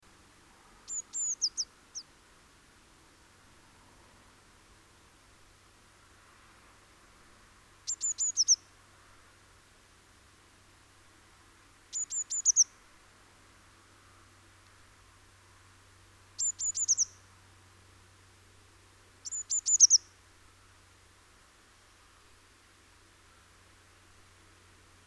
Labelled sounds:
Eurasian Blue Tit (Cyanistes caeruleus)
- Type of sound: song
- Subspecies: caeruleus
- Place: Warszawa (near Warsaw), Warszawa, Masovian Voivodeship, Poland
- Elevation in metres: 70
- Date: 2013-02-26 15:00